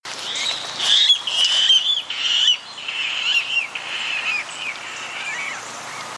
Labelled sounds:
Water Rail (Rallus aquaticus)
- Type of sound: call
- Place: Plouha, Côtes-d'Armor, Bretagne, France
- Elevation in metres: 10
- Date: 2020-10-15 10:30
- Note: In the reed bed